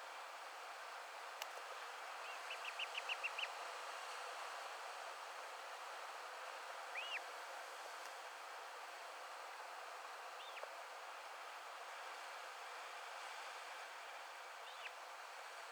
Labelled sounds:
Elliot's Storm Petrel (Oceanites gracilis)